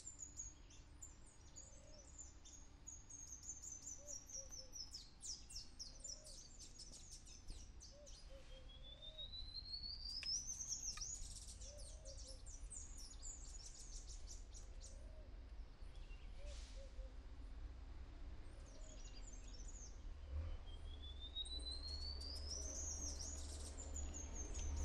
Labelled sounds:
Yungas Warbler (Basileuterus punctipectus)
- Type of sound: song